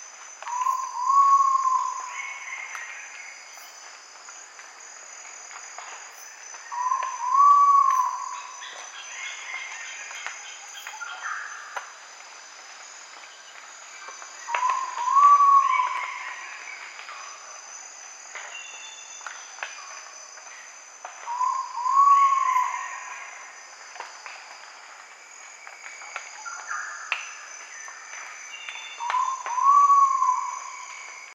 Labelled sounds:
Ivory-breasted Pitta (Pitta maxima)
- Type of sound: song